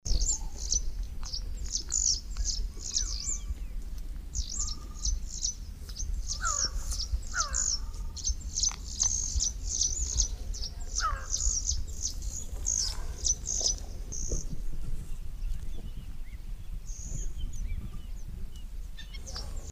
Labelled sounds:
Grey-crowned Prinia (Prinia cinereocapilla)
- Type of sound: song
- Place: Chitwan, Narayani, Central Development Region, Nepal
- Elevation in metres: 190
- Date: 2008-02-18